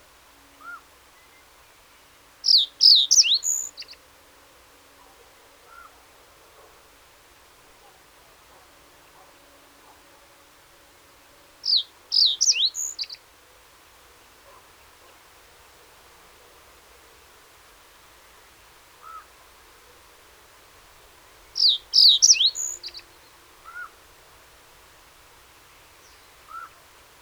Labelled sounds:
Common Reed Bunting (Emberiza schoeniclus)
- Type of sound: song